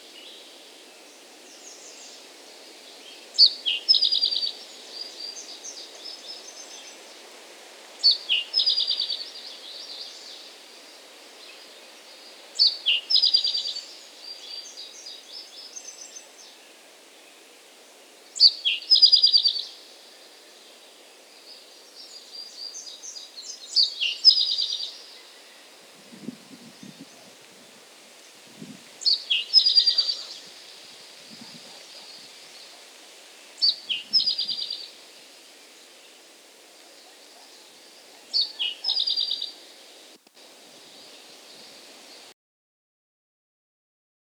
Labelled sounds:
Eastern Towhee (Pipilo erythrophthalmus)
- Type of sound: song